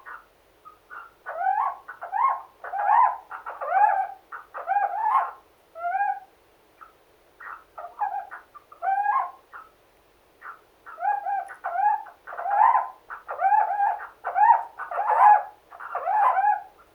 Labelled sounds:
Little Owl (Athene noctua)
- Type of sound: song